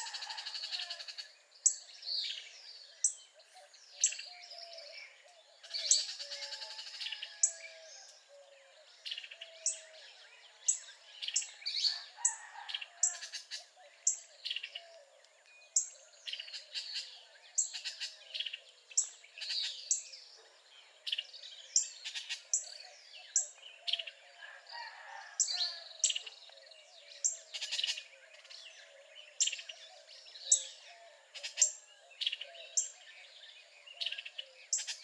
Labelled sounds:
Summer Tanager (Piranga rubra)
- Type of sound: call